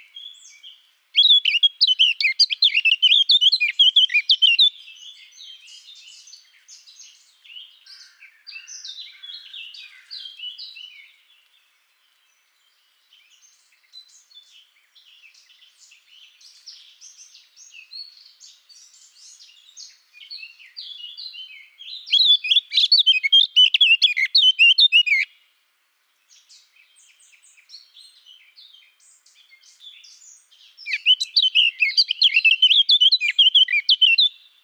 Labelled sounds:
Eurasian Blackcap (Sylvia atricapilla)